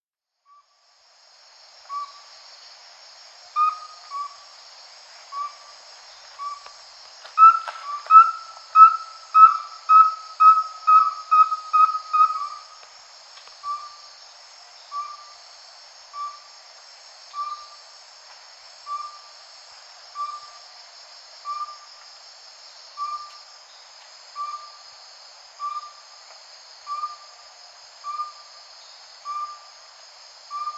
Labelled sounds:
Rusty-belted Tapaculo (Liosceles thoracicus)
- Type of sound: song
- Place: Pantiacolla Lodge, Madre de Dios, Peru
- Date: 2009-07-27 15:00
- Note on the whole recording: ID certainty 100%. (Archiv. tape 545 side A track 88 seq. B)